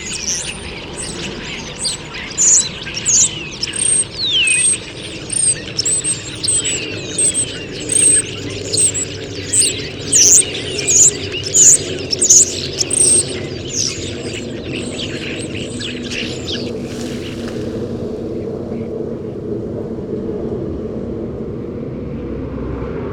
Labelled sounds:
Common Starling (Sturnus vulgaris)
- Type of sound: song